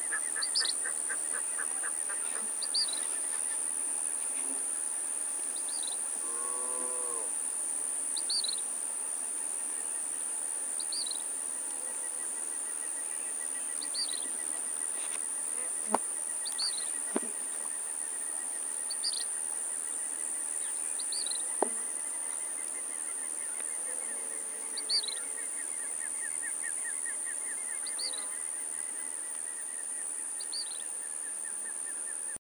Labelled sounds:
Grey Kingbird (Tyrannus dominicensis)